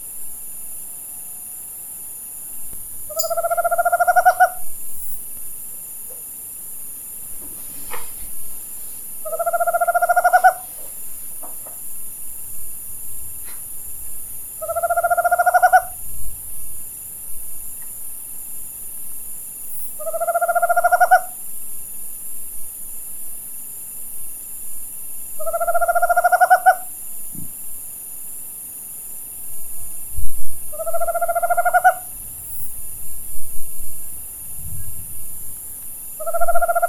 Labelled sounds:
Tropical Screech Owl (Megascops choliba)
- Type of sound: song
- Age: adult
- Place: Santa Rita do Novo Destino, Goiás, Chácara Jayrson, Brazil
- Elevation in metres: 500
- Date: 2020-12-31 20:41